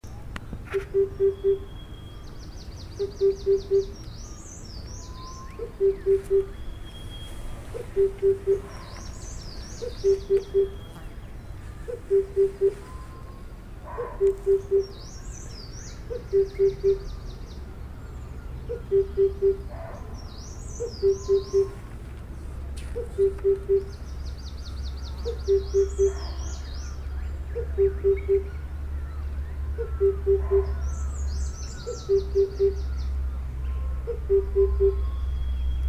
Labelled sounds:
Himalayan Cuckoo (Cuculus saturatus)
- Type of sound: call
- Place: Shimla, Himachal Pradesh, India
- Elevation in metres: 2500
- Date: 2015-04-30 08:00